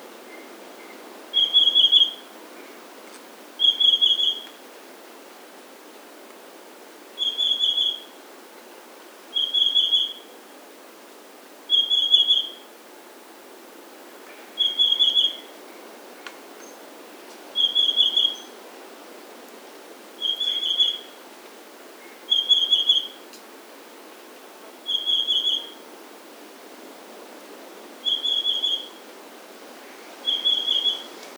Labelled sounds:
White-spectacled Warbler (Phylloscopus intermedius)
- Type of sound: call